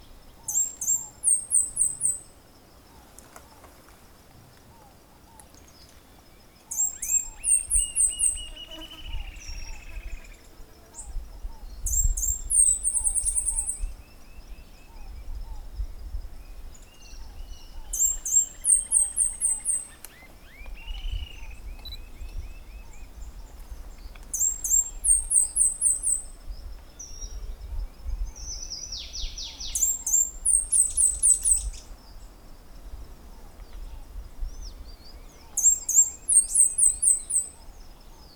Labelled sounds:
Sao Francisco Sparrow (Arremon franciscanus)
- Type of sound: song
- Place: Lapa Grande State Park, Montes Claros, Minas Gerais, Brazil
- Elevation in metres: 850
- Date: 2018-12-16 09:39